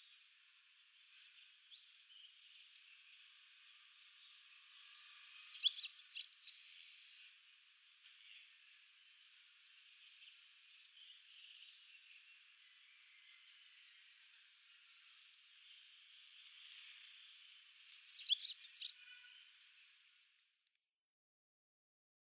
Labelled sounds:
Black-faced Grassquit (Melanospiza bicolor)
- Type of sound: song